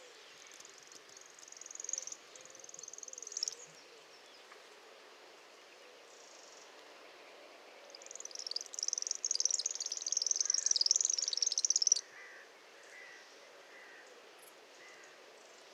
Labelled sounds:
Common Grasshopper Warbler (Locustella naevia)